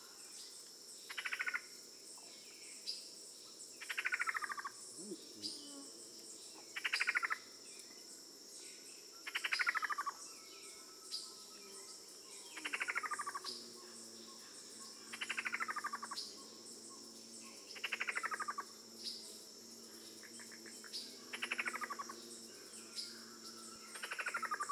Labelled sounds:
Manu Antbird (Cercomacra manu)
- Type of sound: call, subsong
- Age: adult
- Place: Nueva Esperanza (near Puerto Rurre), Federico Roman, Departamento de Pando, Bolivia
- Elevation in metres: 130
- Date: 2023-09-20 08:13